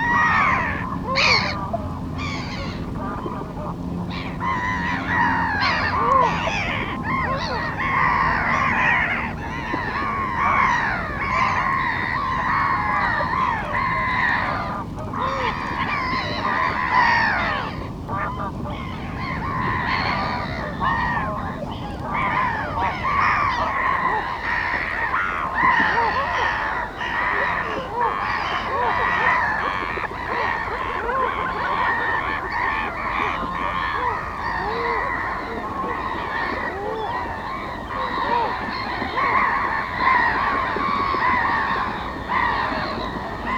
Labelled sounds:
Caspian Gull (Larus cachinnans)